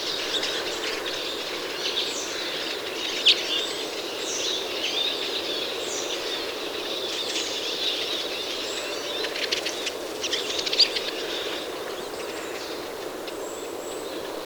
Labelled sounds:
Eurasian Siskin (Spinus spinus)
- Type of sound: call, flight call
- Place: Darsswald, Mecklenburg-Vorpommern, Germany
- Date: 2017-12-31
- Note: 60 individuals